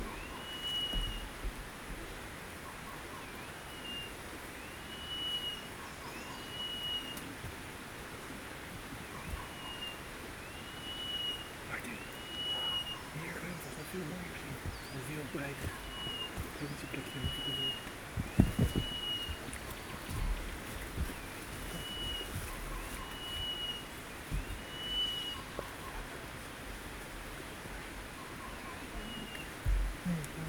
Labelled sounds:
Crossley's Vanga (Mystacornis crossleyi)
- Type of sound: song
- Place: Zahamena National Park, Moramanga District, Toamasina Province, Madagascar
- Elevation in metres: 950
- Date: 2018-10-16 14:14